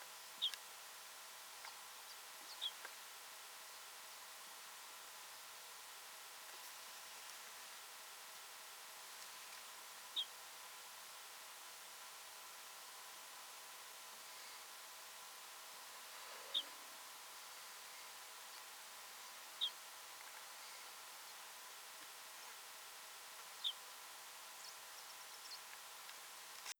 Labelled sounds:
Rosy-throated Longclaw (Macronyx ameliae)
- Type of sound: call
- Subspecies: wintoni
- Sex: female
- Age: adult
- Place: Nairobi National Park, Nairobi County, Kenya
- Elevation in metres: 1700
- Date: 2020-05-18 10:05
- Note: Bird calling from top of whistling thorn about 2 metres high. Recording extracted from camera video. Amplified and high pass filters applied to reduce camera noise using Audacity